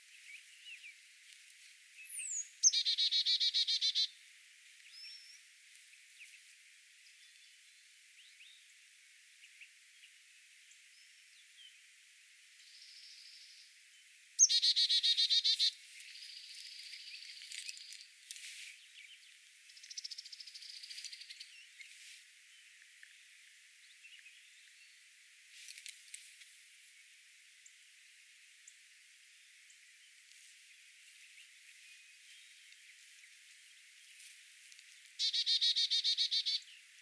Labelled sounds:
Carolina Chickadee (Poecile carolinensis)
- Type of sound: call